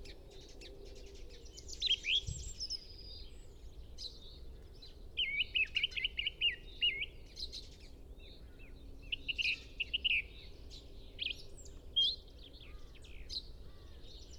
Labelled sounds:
Song Thrush (Turdus philomelos)
- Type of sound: song